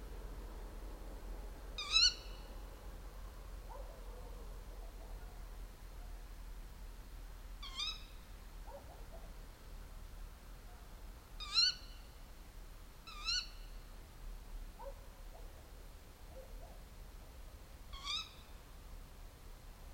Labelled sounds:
Tawny Owl (Strix aluco)